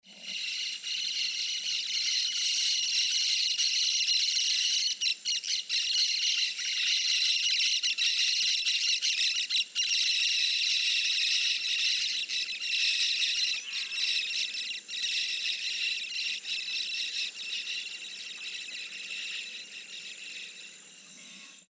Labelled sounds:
Cobalt-winged Parakeet (Brotogeris cyanoptera)
- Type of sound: flight call
- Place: Fauna Forever Base, Puerto Maldonado, Madre de Dios, Peru
- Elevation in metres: 180
- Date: 2013-02-18 06:10
- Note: Habitat: fields and gardens surrounded by scrub and secondary forest